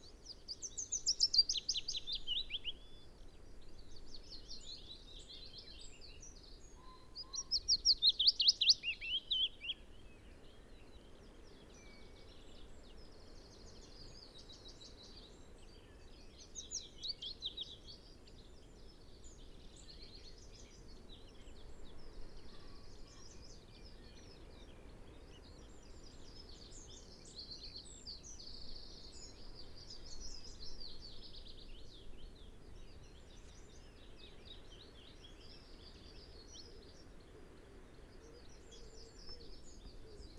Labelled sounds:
Willow Warbler (Phylloscopus trochilus)
- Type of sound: song